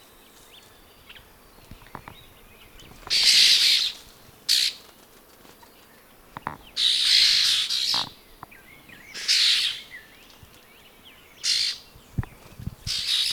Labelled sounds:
Palmchat (Dulus dominicus)
- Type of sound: alarm call